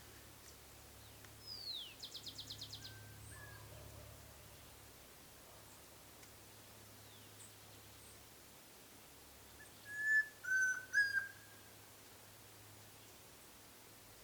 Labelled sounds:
Chestnut-crowned Antpitta (Grallaria ruficapilla)
- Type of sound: song